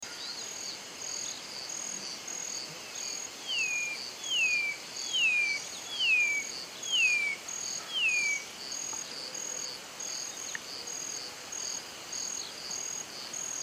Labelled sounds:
White-bellied Seedeater (Sporophila leucoptera)
- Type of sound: song
- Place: Viçosa, Minas Gerais, Brazil
- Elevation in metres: 800
- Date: 2012-02-27 17:00